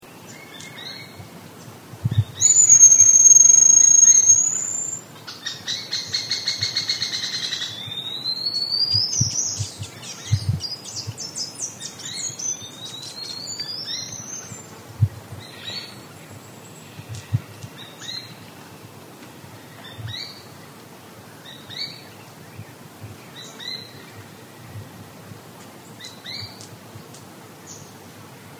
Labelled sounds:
Hazel-fronted Pygmy Tyrant (Pseudotriccus simplex)
- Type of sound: call
- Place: Old rd Cochabamba - V. Tunari, Camp 3; Carrasco NP, Cochabamba, Bolivia
- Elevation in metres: 1500
- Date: 1996-08-22 7:34
- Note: At 1600 m